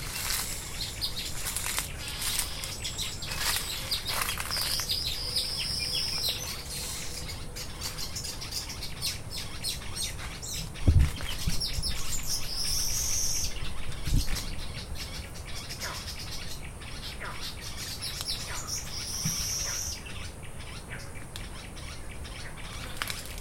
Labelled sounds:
Village Weaver (Ploceus cucullatus)
- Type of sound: song